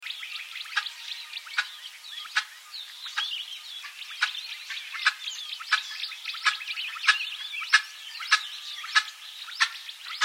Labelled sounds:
Red-necked Spurfowl (Pternistis afer)
- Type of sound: call
- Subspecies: castaneiventer
- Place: Bathurst, South Africa
- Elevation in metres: 200
- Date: 2010-08-27 7:39